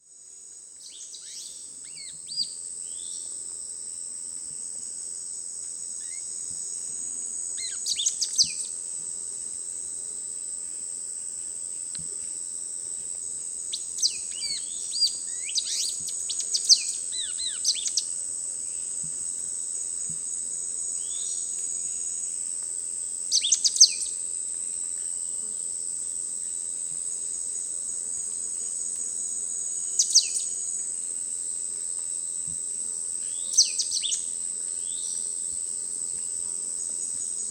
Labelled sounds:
White-vented Euphonia (Euphonia minuta)
- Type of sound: song
- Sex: male
- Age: adult
- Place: San Lorenzo, Loreto, Peru
- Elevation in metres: 160
- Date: 2022-11-06 11:00
- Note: cut from XC763995